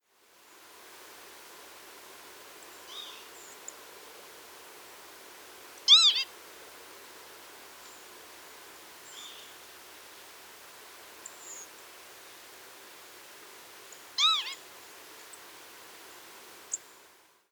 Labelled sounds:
Northern Lapwing (Vanellus vanellus)
- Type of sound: nocturnal flight call
- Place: Blåvand Fuglestation, Denmark
- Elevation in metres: 10
- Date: 2019-10-23 00:20